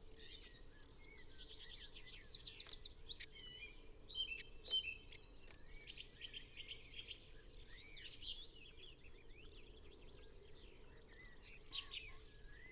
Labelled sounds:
Coal Tit (Periparus ater)
- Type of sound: call